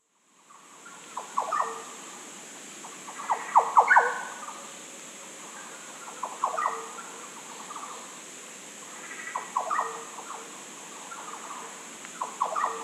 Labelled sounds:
Green Oriole (Oriolus flavocinctus)
- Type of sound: song
- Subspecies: kingi
- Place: Eubenangee, Cassowary Coast Regional, Queensland, Australia
- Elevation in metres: 60
- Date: 2013-11-02 16:00